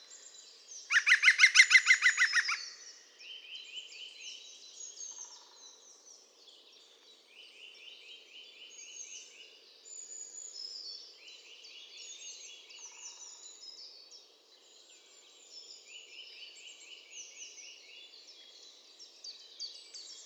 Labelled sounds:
European Green Woodpecker (Picus viridis)
- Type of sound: drumming, song
- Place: Ville-d'Avray, Hauts-de-Seine, Île-de-France, France
- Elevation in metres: 120
- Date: 2020-04-04 07:00